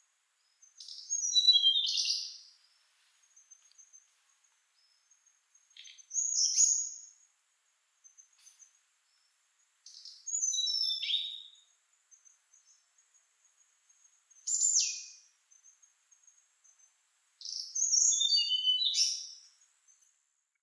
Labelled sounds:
Hill Blue Flycatcher (Cyornis whitei)
- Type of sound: song